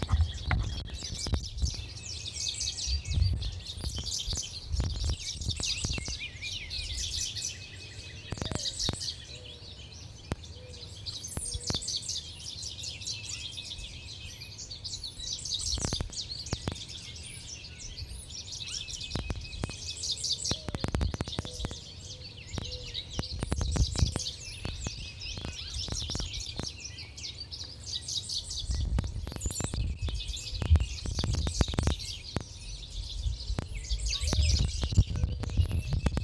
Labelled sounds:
Dickcissel (Spiza americana)
- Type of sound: song
- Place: 1 (near Shreveport), Caddo Parish, Louisiana, United States
- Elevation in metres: 60
- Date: 2015-05-03 07:25